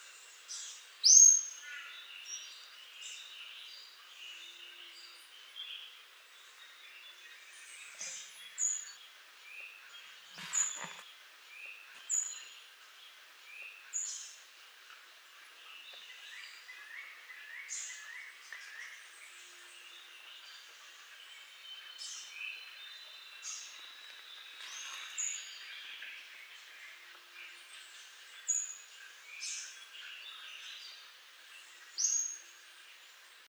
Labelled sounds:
Yellowish Flycatcher (Empidonax flavescens)
- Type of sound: call